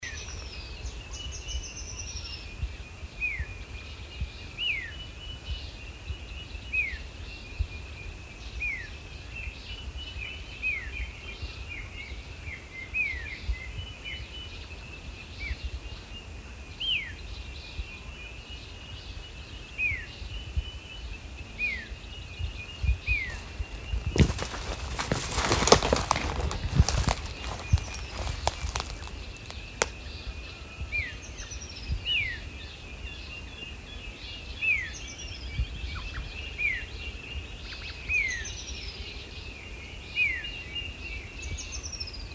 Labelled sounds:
Santa Marta Bush Tyrant (Myiotheretes pernix)
- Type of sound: dawn song
- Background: Cranioleuca hellmayri (song), Xiphocolaptes promeropirhynchus (song), Penelope argyrotis (song and wing rattle), Aulacorhynchus prasinus (song), Elaenia frantzii (song), Scytalopus latebricola (call), Geotrygon linearis (song)
- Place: Magdalena: San Lorenzo ridge, Sierra Nevada de Santa Marta, Colombia
- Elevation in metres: 2580
- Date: 2007-02-06 05:58
- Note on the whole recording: Humid forest. Krabbe (2008) cut 2. Tape reference: A 146-150, -196